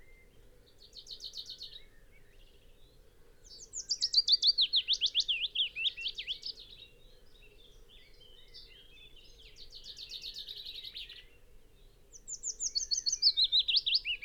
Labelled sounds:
Willow Warbler (Phylloscopus trochilus)
- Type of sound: song